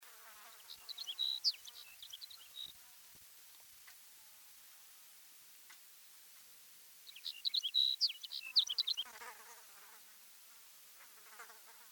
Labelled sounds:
Bell's Sparrow (Artemisiospiza belli)
- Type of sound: song
- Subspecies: canescens
- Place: Butterbredt Canyon, Kern County, California, United States
- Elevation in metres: 900
- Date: 1993-05-17